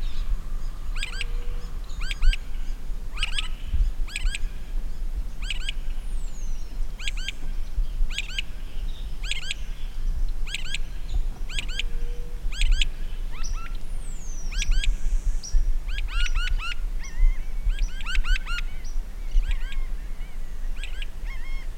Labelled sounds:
Pied Plover (Hoploxypterus cayanus)
- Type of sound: call